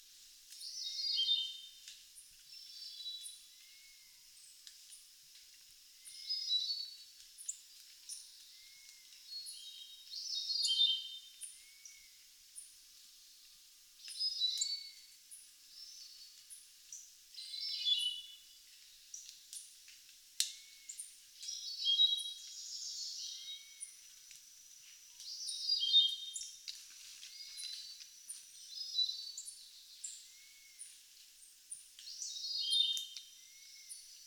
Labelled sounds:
Russet Nightingale-Thrush (Catharus occidentalis)
- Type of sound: song
- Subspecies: lambi
- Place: Concordia Municipality, Sinaloa, Mexico
- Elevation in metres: 2000
- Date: 2020-07-10 08:30